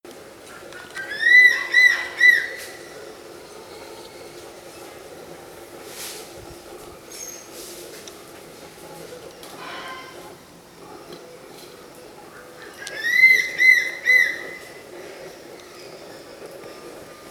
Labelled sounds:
Crested Serpent Eagle (Spilornis cheela)
- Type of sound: call
- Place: Nilambur, Malappuram, Kerala, India
- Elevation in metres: 30
- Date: 2017-01-01 11:00